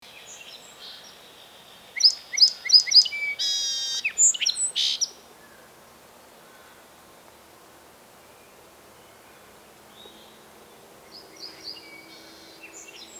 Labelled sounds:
Song Sparrow (Melospiza melodia)
- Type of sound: song
- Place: Lake Bemidji State Park, Beltrami, Minnesota, United States
- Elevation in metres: 420
- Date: 2013-05-06 10:55
- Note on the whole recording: Singing from atop a small tree on the shore of a still-frozen lake. Another Song Sparrow counter-singing in the background. Recorded with Sennheiser ME66 from 10m away. Light filtering of low frequencies. Yellow-bellied Sapsucker (at e.g. 4:37 and following) almost seems to be responding to one particular song type whose introductory notes are superficially similar to the sapsucker's call